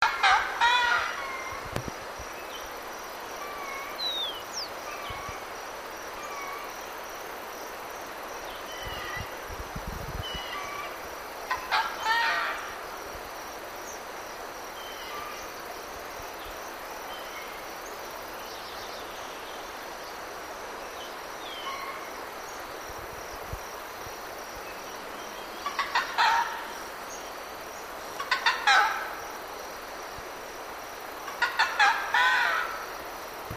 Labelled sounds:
Red-throated Caracara (Ibycter americanus)
- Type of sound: song
- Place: Villa Rica area, Pasco, Peru
- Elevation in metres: 1700
- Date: 2008-05-07 08:00